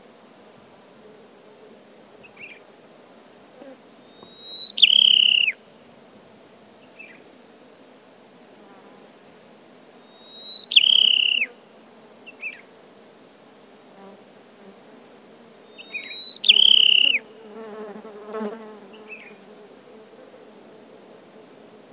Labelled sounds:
African Rock Pipit (Anthus crenatus)
- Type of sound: song